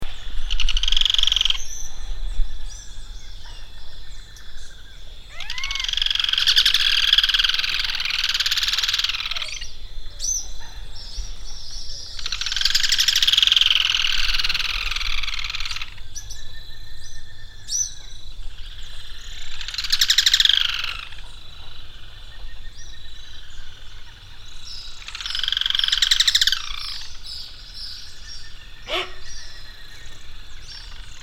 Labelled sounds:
Yellow-chinned Spinetail (Certhiaxis cinnamomeus)
- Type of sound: song
- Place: Reserva Ecológica de Guapi Açu (REGUA), RJ, Brazil
- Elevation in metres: 30
- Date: 2014-08-15 06:19
- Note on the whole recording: Dawn song of birds near viewing blind on main wetland pond. Capybara bark midway through cut